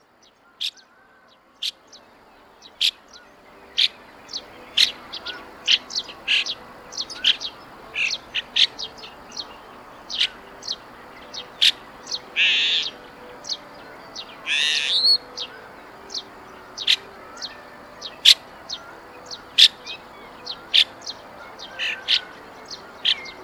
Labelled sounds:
Chestnut-tailed Starling (Sturnia malabarica)
- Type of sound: call, drumming
- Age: adult
- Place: Bangkok, Krung Thep Maha Nakhon, Thailand
- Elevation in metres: 0
- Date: 2021-01-07 08:00